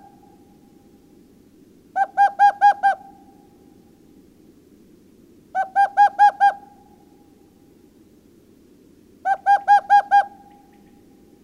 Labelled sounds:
Boreal Owl (Aegolius funereus)
- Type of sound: song